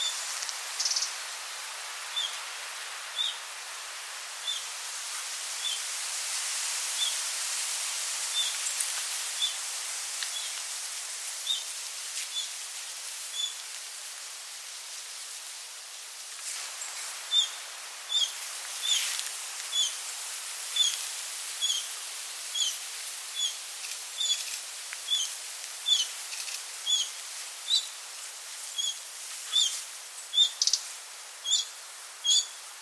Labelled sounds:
Red-breasted Flycatcher (Ficedula parva)
- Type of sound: call